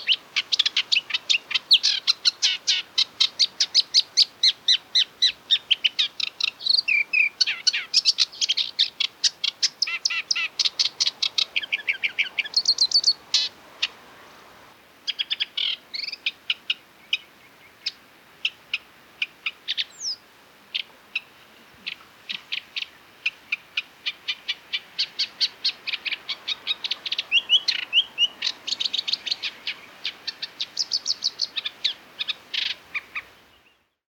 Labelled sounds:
African Reed Warbler (Acrocephalus baeticatus)